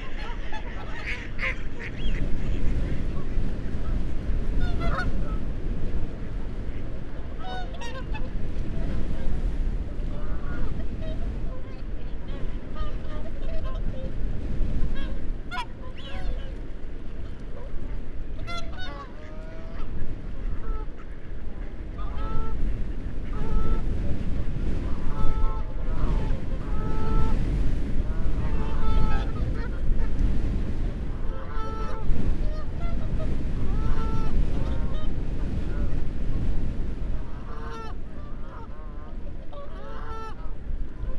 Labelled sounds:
Whooper Swan (Cygnus cygnus)